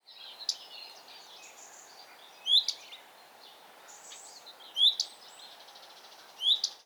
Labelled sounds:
Common Redstart (Phoenicurus phoenicurus)
- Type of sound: alarm call
- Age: adult
- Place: Tori, Tori Parish, Pärnu maakond, Estonia
- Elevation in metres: 20
- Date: 2023-06-25 05:30